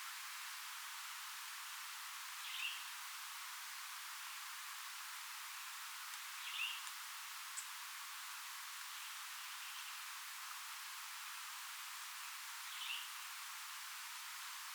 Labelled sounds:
Sombre Greenbul (Andropadus importunus)
- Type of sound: call